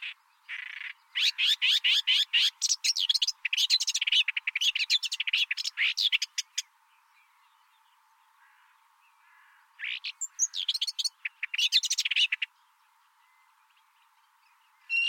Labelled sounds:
Marsh Warbler (Acrocephalus palustris)
- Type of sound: song